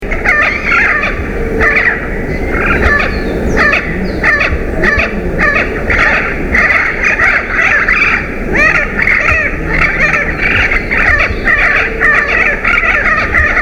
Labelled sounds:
Vinaceous-breasted Amazon (Amazona vinacea)
- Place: Parque Provincial Cruce Caballero, Argentina
- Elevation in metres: 600
- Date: 2010-10-29 18:00
- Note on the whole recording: One individual chases two others, <100 m from nest